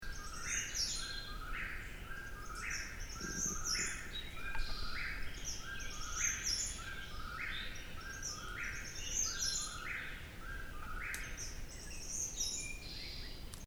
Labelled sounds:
Eastern Whip-poor-will (Antrostomus vociferus)
- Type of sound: song
- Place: Desert Natural Area, Marlborough, MA, United States
- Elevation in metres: 70
- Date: 2014-06-21 04:30